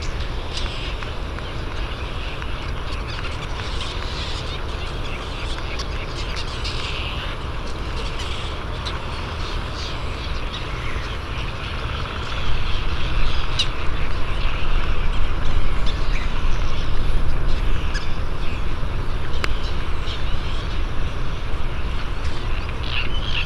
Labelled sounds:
Bonin Petrel (Pterodroma hypoleuca)